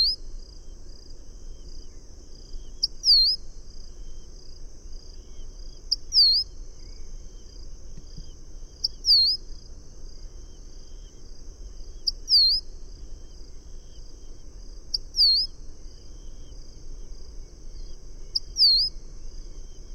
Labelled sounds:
Spot-tailed Nightjar (Hydropsalis maculicaudus)
- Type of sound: song